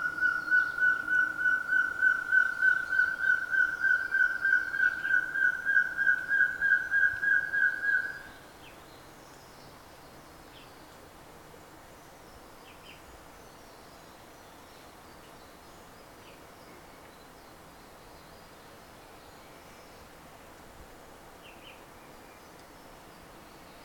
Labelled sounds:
Red-breasted Partridge (Arborophila hyperythra)
- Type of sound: song